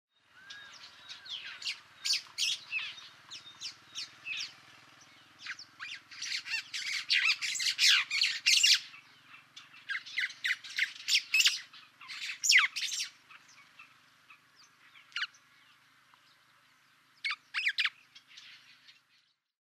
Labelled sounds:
White-browed Sparrow-Weaver (Plocepasser mahali)
- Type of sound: call
- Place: Lake Ziway, Ethiopia
- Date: 2015-12-18 10:00